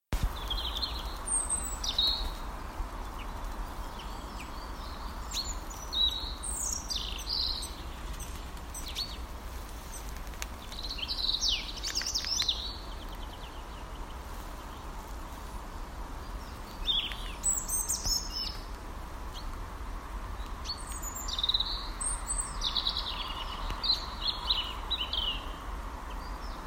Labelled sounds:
European Robin (Erithacus rubecula)
- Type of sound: song
- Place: Mittelsachsen (near Freiberg), Chemnitz, Sachsen, Germany
- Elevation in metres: 460
- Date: 2020-04-15 18:30
- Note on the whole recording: The Robin was sitting in about 5 meters height on a beech tree, separated from the path by a stack of wood. He behaved calmly while singing. The recording was taken in the municipal woods of Freiberg, Saxony